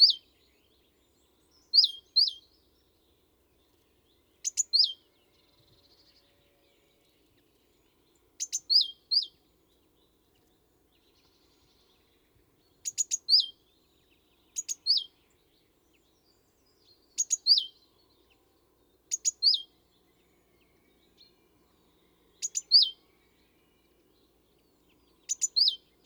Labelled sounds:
Great Tit (Parus major)